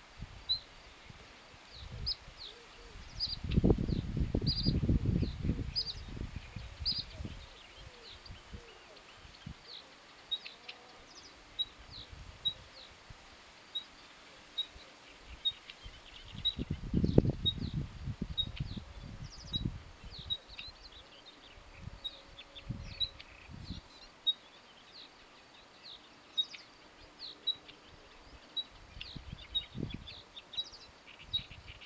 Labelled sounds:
Bluethroat (Luscinia svecica)